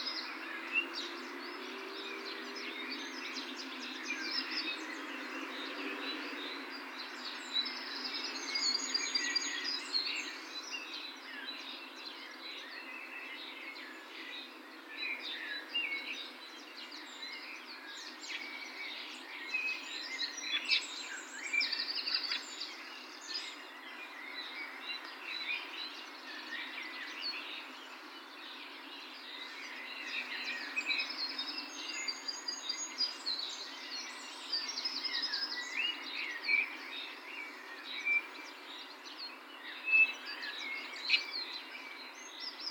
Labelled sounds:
European Goldfinch (Carduelis carduelis)